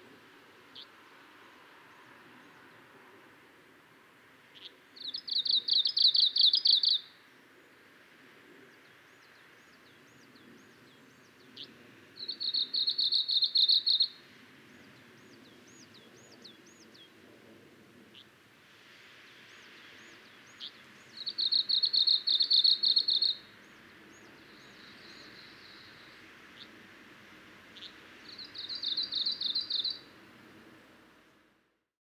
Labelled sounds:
Japanese Leaf Warbler (Phylloscopus xanthodryas)